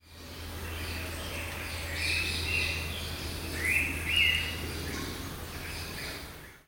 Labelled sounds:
Indian Pitta (Pitta brachyura)
- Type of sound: alarm call
- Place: Rayamangalam, Ernakulam, Kerala, India
- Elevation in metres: 40
- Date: 2017-02-25 17:30